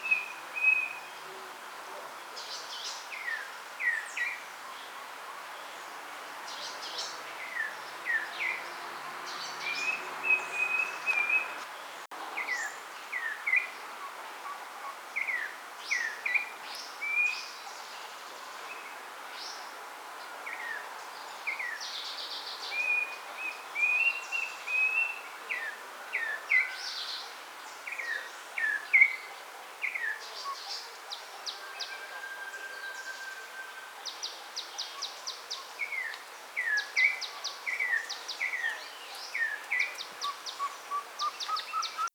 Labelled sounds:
Rüppell's Robin-Chat (Cossypha semirufa)
- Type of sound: imitation, song
- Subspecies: intercedens
- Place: Near Kabete Springs, Lower Kabete, Nairobi County, Kenya
- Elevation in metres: 1800
- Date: 2015-05-06 08:45
- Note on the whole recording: Singing from cover in wooded garden on edge of remnant forest. Imitates African Emerald Cuckoo and Klaas's Cuckoo. Extracted from video, recording amplified and high pass filter applied to reduce background noise using Audacity